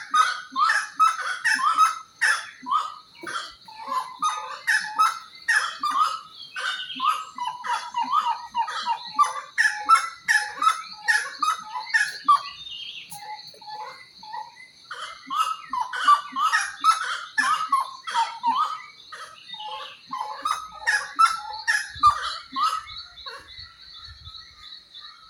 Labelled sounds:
Grey-cowled Wood Rail (Aramides cajaneus)
- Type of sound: song